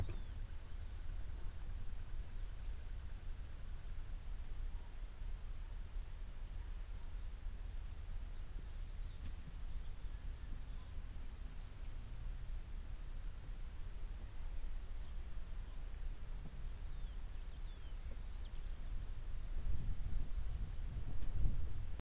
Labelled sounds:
Corn Bunting (Emberiza calandra)
- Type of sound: song
- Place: Otranto, Provincia di Lecce, Puglia, Italy
- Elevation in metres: 20
- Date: 2017-04-01 10:45